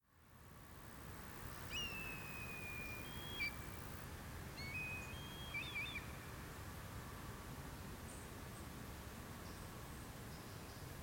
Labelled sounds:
Red Kite (Milvus milvus)
- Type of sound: call
- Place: Ludwigsburg (near Vaihingen an der Enz), Stuttgart, Baden-Württemberg, Germany
- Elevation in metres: 320
- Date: 2016-08-20 16:00
- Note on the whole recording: Seen but not identified visually. Juvenile? Perched on top of power pole